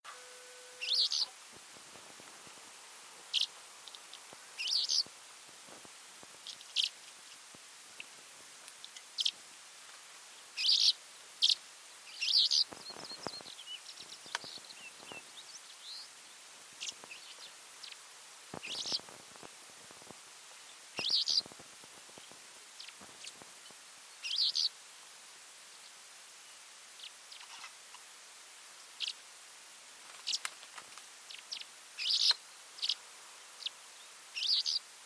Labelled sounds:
Brimstone Canary (Crithagra sulphurata)
- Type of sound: song
- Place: Grahamstown, Western District, Eastern Cape, South Africa
- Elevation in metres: 280
- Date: 2016-05-15 16:00
- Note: Bird seen calling from a bush with seeds